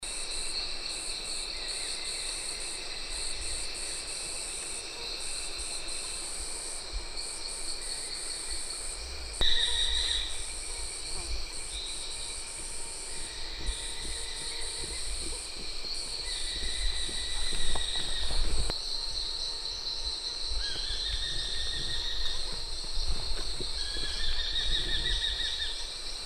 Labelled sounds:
Bat Falcon (Falco rufigularis)
- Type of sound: call
- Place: Explorer's Inn Tambopata, Madre de Dios, Peru
- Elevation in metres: 220
- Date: 2010-12-31 18:00
- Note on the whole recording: Bird was seen at late evening